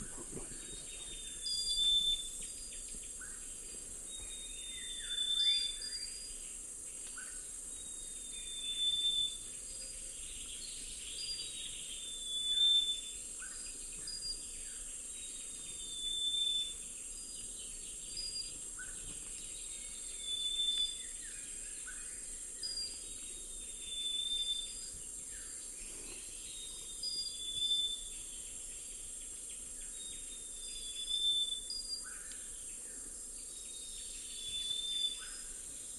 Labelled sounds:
Crossley's Vanga (Mystacornis crossleyi)
- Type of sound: song
- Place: Bealanana, Bealanana, Mahajanga, Madagascar
- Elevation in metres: 1200
- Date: 2017-11-13 09:30